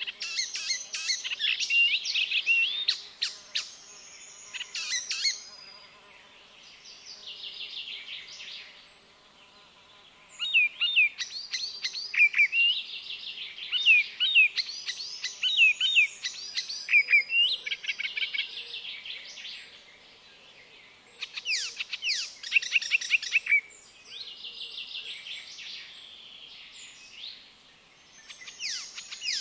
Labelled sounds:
Icterine Warbler (Hippolais icterina)
- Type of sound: song